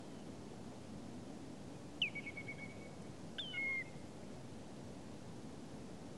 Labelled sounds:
Common Redshank (Tringa totanus)
- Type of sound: nocturnal flight call
- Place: Ballyvoge, Cork, County Cork, Ireland
- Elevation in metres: 50
- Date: 2022-03-25 02:30